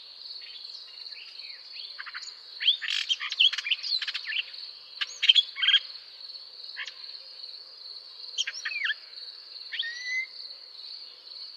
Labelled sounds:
Hooded Oriole (Icterus cucullatus)
- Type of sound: dawn song